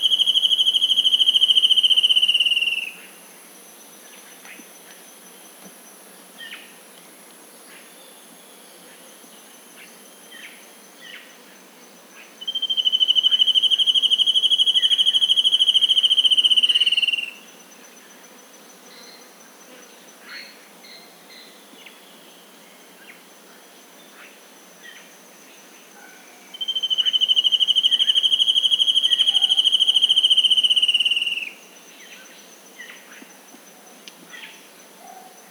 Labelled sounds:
Spot-backed Antshrike (Hypoedaleus guttatus)
- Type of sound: song